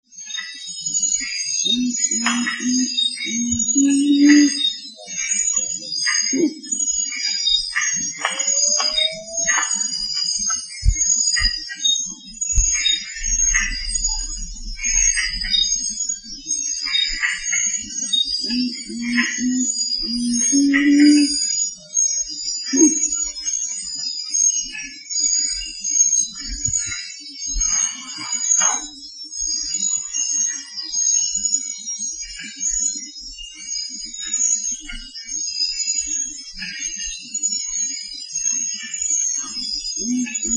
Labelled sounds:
Nocturnal Curassow (Nothocrax urumutum)
- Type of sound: Song
- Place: ACTS, Loreto, Peru
- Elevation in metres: 120
- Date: 2010-06-15 20:05
- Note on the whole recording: After playback. Filtered for awful insect noise (my first filter ever!). Is that louder rising whistle the same bird, or a different one, or some other creature???